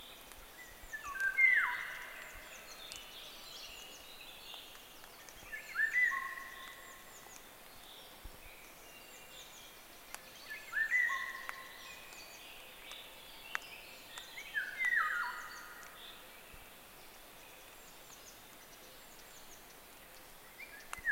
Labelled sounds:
Eurasian Golden Oriole (Oriolus oriolus)
- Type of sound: song
- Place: Dubrava, Brescki rajon, Brest Region, Belarus
- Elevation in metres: 160
- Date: 2023-05-08 07:38